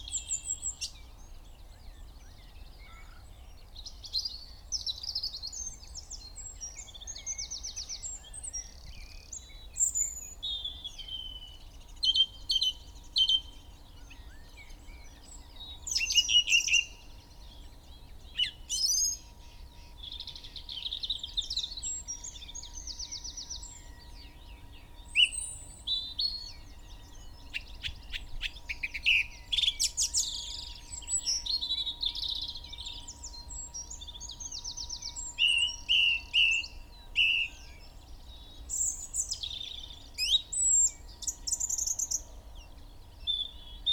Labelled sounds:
Song Thrush (Turdus philomelos)
- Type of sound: song